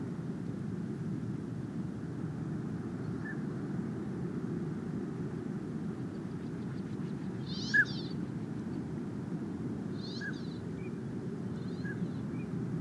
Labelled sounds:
Northern Pintail (Anas acuta)
- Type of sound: nocturnal flight call
- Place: Tacumshane, Wexford, County Wexford, Ireland
- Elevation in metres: 0
- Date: 2022-02-24 6:19